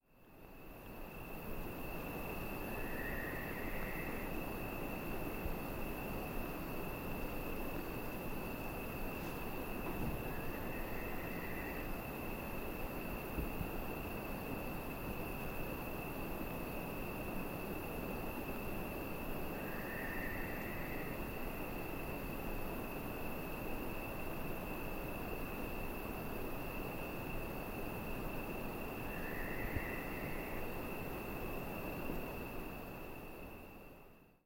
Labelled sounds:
Western Barn Owl (Tyto alba)
- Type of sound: call
- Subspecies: schmitzi
- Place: São Vicente, Madeira, Madeira, Portugal
- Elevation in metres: 320
- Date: 2016-09-17 02:44
- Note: Bird heard from inside the house. Unfortunately hard to record beacuse of the crickets